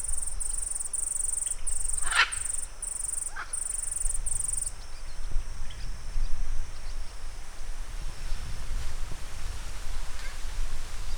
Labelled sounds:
Gilded Sapphire (Hylocharis chrysura)
- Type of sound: song